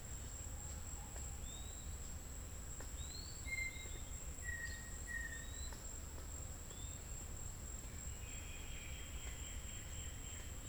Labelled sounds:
Black-faced Antthrush (Formicarius analis)
- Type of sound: song